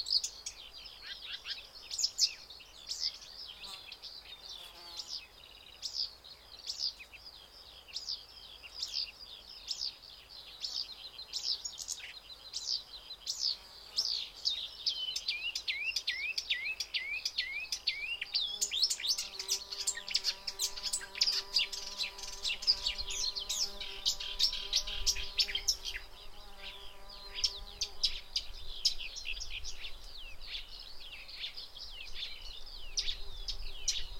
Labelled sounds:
Marsh Warbler (Acrocephalus palustris)
- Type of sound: song